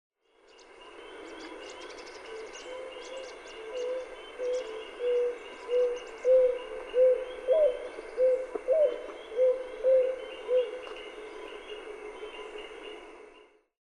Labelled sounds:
Narina Trogon (Apaloderma narina)
- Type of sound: song
- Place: Atewa Range, Sagyimase, Ghana
- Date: 2022-03-11 10:30